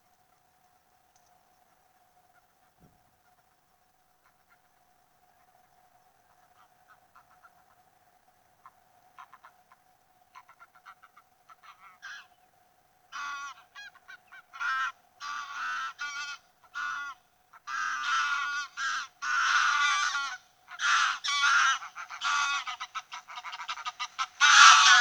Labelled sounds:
Greylag Goose (Anser anser)
- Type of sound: flight call
- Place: Tacumshin Lake (East End), County Wexford, Ireland
- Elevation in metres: 0
- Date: 2023-12-03 23:30